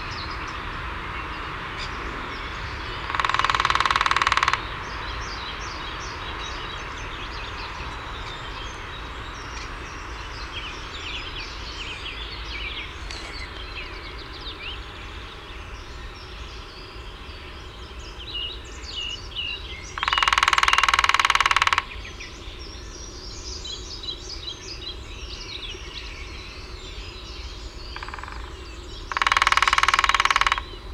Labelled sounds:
Lesser Spotted Woodpecker (Dryobates minor)
- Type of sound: drumming